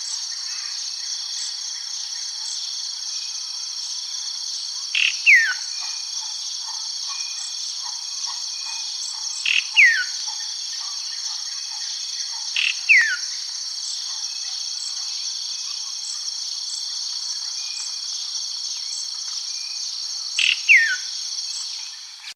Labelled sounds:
Chestnut-capped Babbler (Timalia pileata)
- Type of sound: call